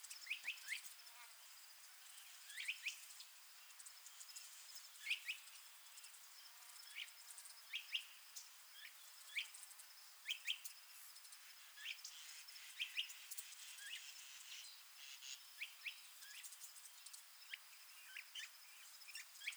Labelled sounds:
Brown-crested Flycatcher (Myiarchus tyrannulus)
- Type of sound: call